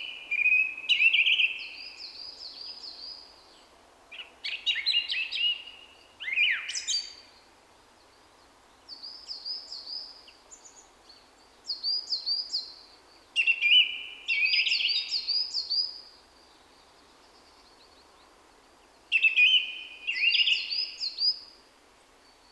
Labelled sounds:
Song Thrush (Turdus philomelos)
- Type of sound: song